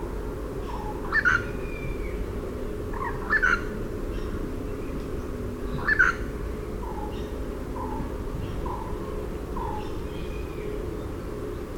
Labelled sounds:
Grey Treepie (Dendrocitta formosae)
- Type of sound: call